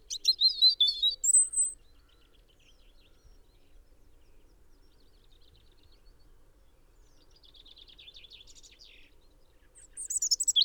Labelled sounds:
European Robin (Erithacus rubecula)
- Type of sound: song